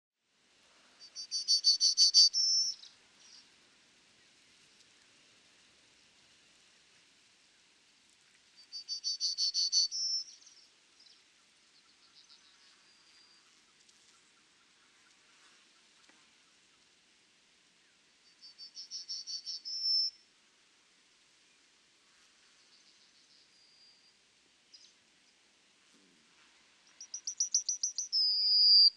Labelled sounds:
Pine Bunting (Emberiza leucocephalos)
- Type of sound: song
- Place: Alashan hills between Chaka and Dulan, Qinghai, China
- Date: 2019-07-08 18:00
- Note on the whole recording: Song of a male perched on the ground